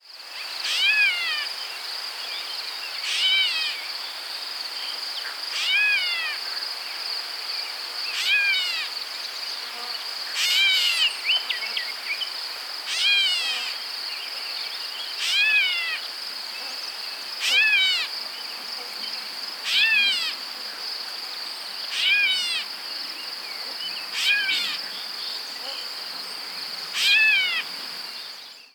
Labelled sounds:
Grey Catbird (Dumetella carolinensis)
- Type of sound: call
- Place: Grey Cloud Dunes SNA, Washington, Minnesota, United States
- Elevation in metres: 220
- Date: 2011-06-18 06:10
- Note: 'meow' call